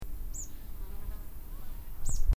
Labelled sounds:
Marsh Tit (Poecile palustris)
- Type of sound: flight call
- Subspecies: dresseri
- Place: Great Britain (near Caldecott), Leicestershire, England, United Kingdom
- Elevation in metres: 70
- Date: 2020-08-11 11:00
- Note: Calls from bird flying along hedge